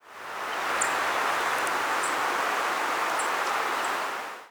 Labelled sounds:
Song Thrush (Turdus philomelos)
- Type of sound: flight call
- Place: Forêt de Teboursouk, Teboursouk, Beja, Tunisia
- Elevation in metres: 460
- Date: 2016-02-05 13:30